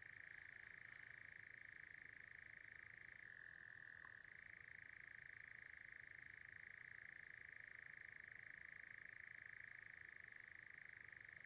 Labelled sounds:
European Nightjar (Caprimulgus europaeus)
- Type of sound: song